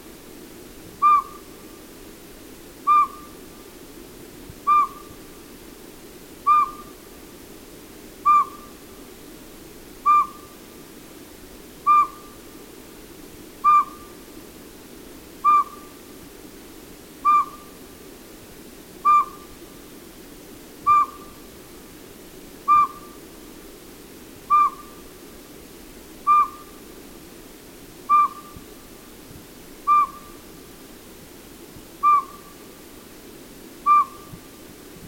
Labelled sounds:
Northern Pygmy Owl (Glaucidium californicum)
- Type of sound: call